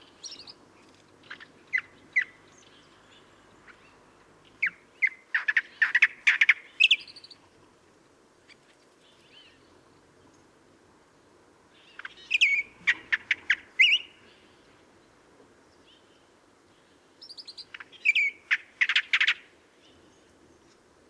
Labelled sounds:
Chilean Mockingbird (Mimus thenca)
- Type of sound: song